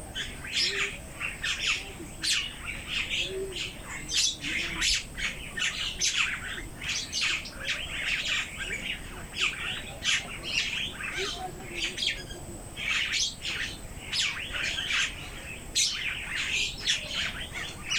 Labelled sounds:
Lesser Blue-eared Starling (Lamprotornis chloropterus)